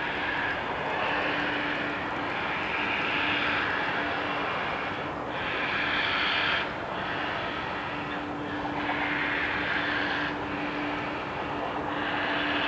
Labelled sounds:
Grey Heron (Ardea cinerea)